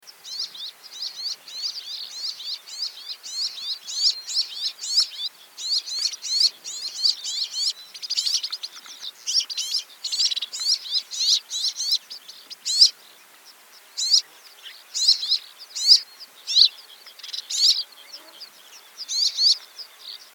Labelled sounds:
Rock Sparrow (Petronia petronia)
- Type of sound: call, song, song and interactions between birds in colony
- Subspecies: brevirostris
- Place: Alyas Park Lake, Ulziit, Övörkhangai, Mongolia
- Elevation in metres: 1700
- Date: 2017-06-01 11:11